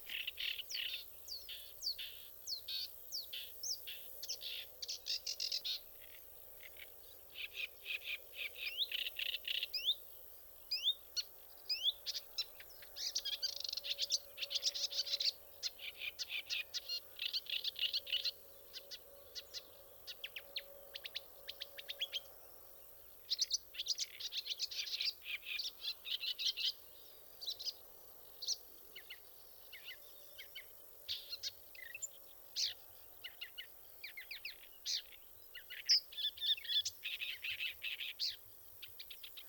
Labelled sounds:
Marsh Warbler (Acrocephalus palustris)
- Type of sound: song
- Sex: male
- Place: Brandenburg (near Schwedt/Oder), Gryfino County, Brandenburg, Germany
- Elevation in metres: 0
- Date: 2021-07-16 07:00
- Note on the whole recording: Fantastic mimicry with at least about 15 species